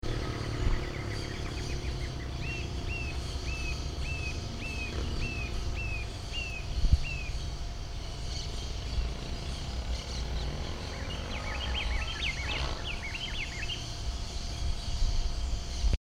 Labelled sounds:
Rufous-tailed Jacamar (Galbula ruficauda)
- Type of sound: song
- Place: Iporá, State of Goiás, Brazil
- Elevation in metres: 600
- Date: 2019-01-02 06:53
- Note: Riparian forest fragment at Tamanduá stream, with Andressa R. Mendes Albado